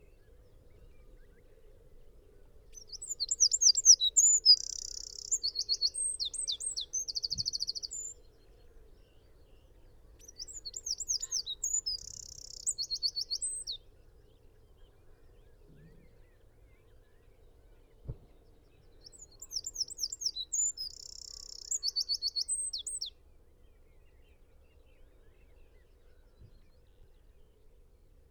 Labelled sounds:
Eurasian Wren (Troglodytes troglodytes)
- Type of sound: song
- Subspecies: troglodytes
- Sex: male
- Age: adult
- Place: Ryedale District (near Helperthorpe), North Yorkshire, England, United Kingdom
- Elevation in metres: 80
- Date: 2020-03-25 06:06
- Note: Wren song ... dpa 4060s in parabolic to MixPre3 ... not filtered ... background noise